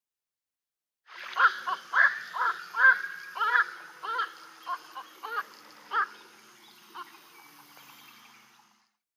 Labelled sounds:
Black-crowned Night Heron (Nycticorax nycticorax)
- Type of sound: flight call
- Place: Orlando Wetlands, Christmas, Orange County, Florida, United States
- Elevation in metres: 0
- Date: 2013-07-18 08:35
- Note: in flght over marsh